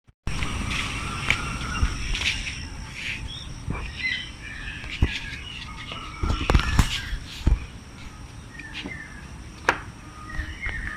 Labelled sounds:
Asian Koel (Eudynamys scolopaceus)
- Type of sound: alarm call, call, flight call
- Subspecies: scolopaceus
- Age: adult
- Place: Watapuluwa, Kandy, Sri Lanka
- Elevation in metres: 480
- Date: 2021-04-25 08:00